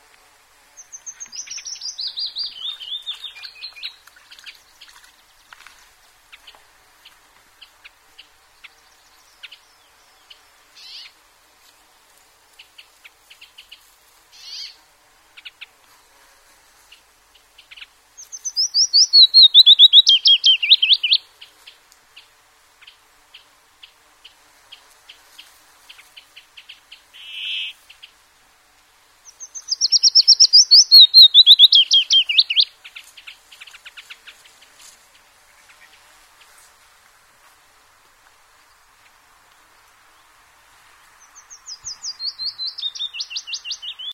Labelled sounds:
Brambling (Fringilla montifringilla)
- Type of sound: call